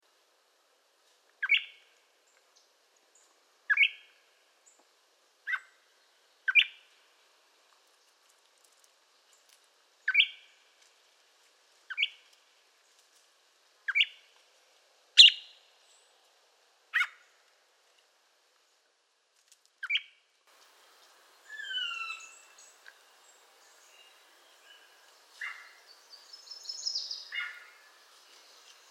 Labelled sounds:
Blue Mockingbird (Melanotis caerulescens)
- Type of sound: call, phrases
- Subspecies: caerulescens
- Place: Reserva de la Chara Pinta (Tufted Jay Preserve), Sinaloa, Mexico
- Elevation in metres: 2100
- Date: 2019-04-20 13:29